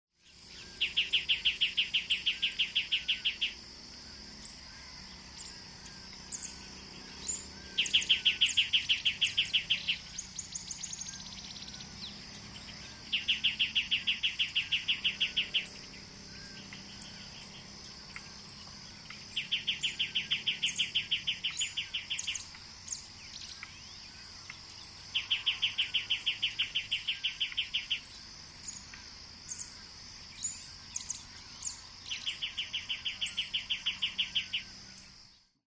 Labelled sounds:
Mangrove Vireo (Vireo pallens)
- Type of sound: song
- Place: Santa Ana, Petén, Guatemala
- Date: 2024-02-21 08:00